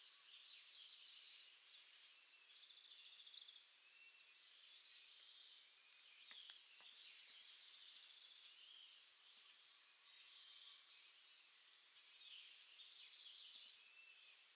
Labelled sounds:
Brown Creeper (Certhia americana)